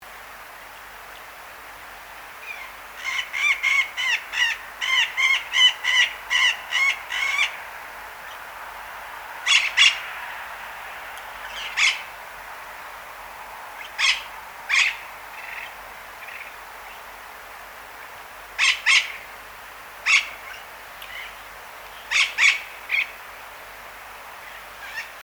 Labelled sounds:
Austral Parakeet (Enicognathus ferrugineus)
- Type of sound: call
- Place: El Chalten, Lago Argentino, Santa Cruz, Argentina
- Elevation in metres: 400
- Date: 2019-03-12 08:30
- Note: Multiple individuals calling from about 40ft away in scattered trees in open area around national park HQ